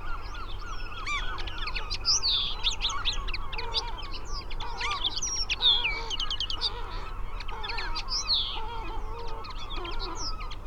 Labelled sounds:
Common Linnet (Linaria cannabina)
- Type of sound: song